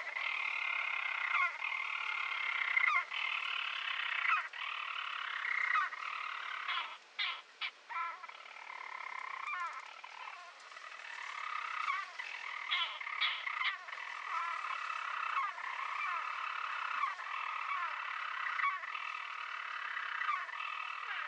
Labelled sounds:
European Storm Petrel (Hydrobates pelagicus)